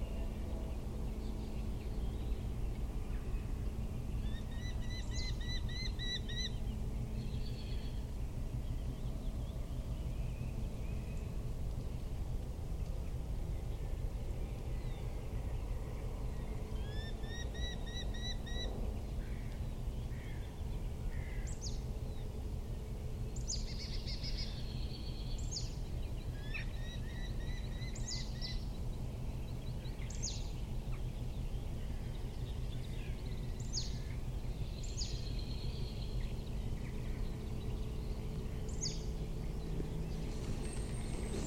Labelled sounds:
Eurasian Hobby (Falco subbuteo)
- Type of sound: song